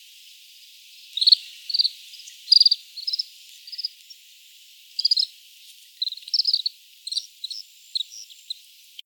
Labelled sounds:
Temminck's Stint (Calidris temminckii)
- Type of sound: call, flight call
- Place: Orbetello, Provincia di Grosseto, Toscana, Italy
- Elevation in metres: 0
- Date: 2021-08-27 19:30
- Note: Hello all, this recording was made two days ago in a pond with very shallow water and exposed mud. There were a lot of waders feeding. Some two or three flied off and called. I was in a very bad condition to spot the birds. For me they were stints, but C. minuta or C. temminckii ? Someone can help? Thanks. Marco